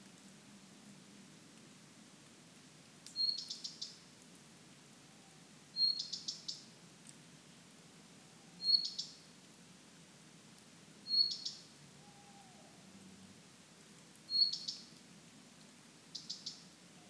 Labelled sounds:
Common Redstart (Phoenicurus phoenicurus)
- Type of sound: call